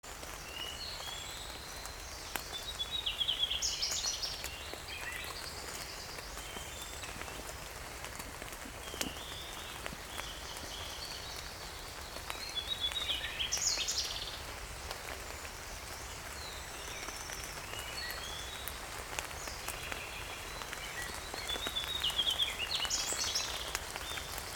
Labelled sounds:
Mugimaki Flycatcher (Ficedula mugimaki)
- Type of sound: song
- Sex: male
- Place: Gornyy Khutor, Chernigovskiy rayon, Primorskiy kray, Russian Federation
- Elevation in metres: 180
- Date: 2015-05-20 10:00